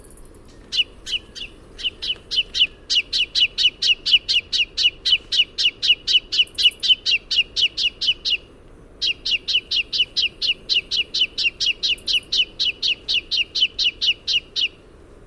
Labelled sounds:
Malagasy Green Sunbird (Cinnyris notatus)
- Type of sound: call
- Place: Andohahela National Park, Mangatsiaka area, Madagascar
- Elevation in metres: 80
- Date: 2017-11-23 07:00